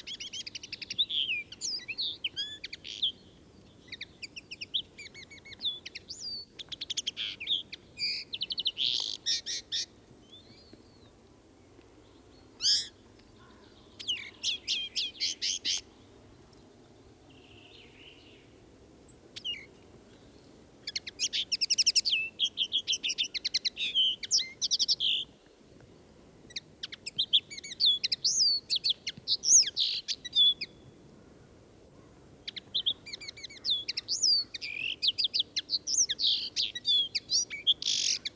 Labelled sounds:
Common Linnet (Linaria cannabina)
- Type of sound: song